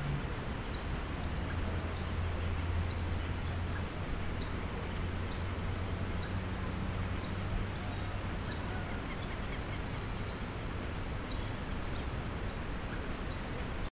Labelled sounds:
Chestnut-headed Tanager (Thlypopsis pyrrhocoma)
- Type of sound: call